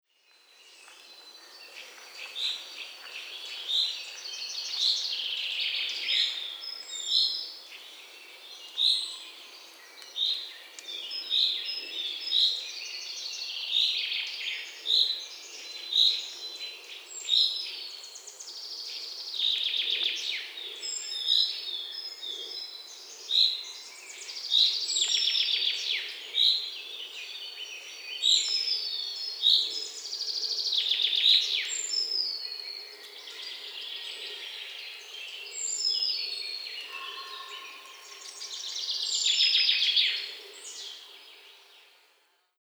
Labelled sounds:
Common Chaffinch (Fringilla coelebs)
- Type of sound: call, song
- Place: Gemeinde Jagerberg, Südoststeiermark, Steiermark, Austria
- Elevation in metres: 380
- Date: 2015-05-09
- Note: Perched in treetops. Deciduous forest, morning